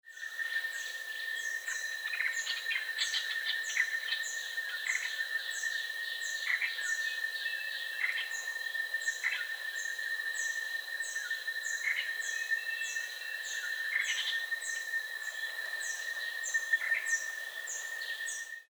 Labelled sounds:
White-throated Greenbul (Phyllastrephus albigularis)
- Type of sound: call
- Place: Kanyanchu, Kibale Forest, Uganda
- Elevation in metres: 1400
- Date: 2015-03-05 05:58